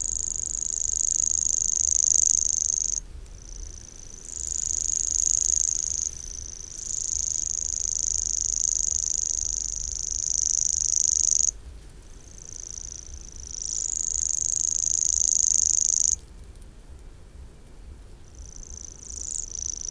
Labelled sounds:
Common Grasshopper Warbler (Locustella naevia)
- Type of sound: song